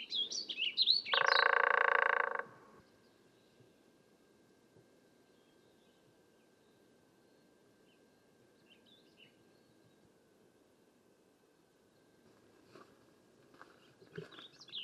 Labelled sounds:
Hairy Woodpecker (Leuconotopicus villosus)
- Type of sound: drumming